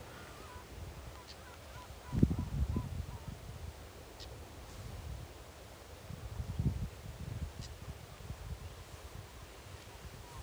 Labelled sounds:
Marmora's Warbler (Curruca sarda)
- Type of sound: call
- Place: Arrondissement d'Arles (near Arles), Bouches-du-Rhone, Provence-Alpes-Côte d'Azur, France
- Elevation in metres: 0
- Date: 2024-03-25 08:30
- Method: in the hand